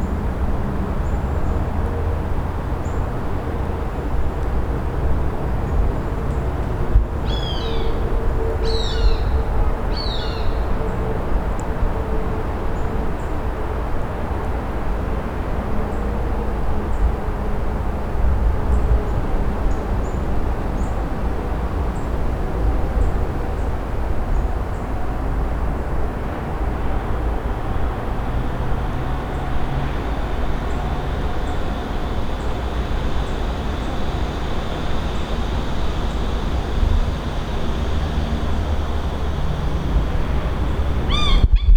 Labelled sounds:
Cooper's Hawk (Accipiter cooperii)